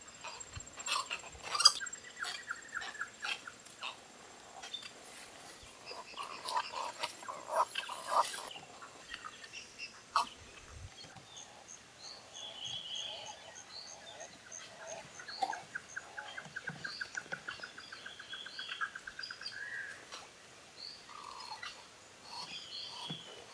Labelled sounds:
Greater Ani (Crotophaga major)
- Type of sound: call, song
- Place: Foz do rio Sucupira, Porto Franco, Maranhão, Brazil
- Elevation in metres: 140
- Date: 2022-12-06 8:52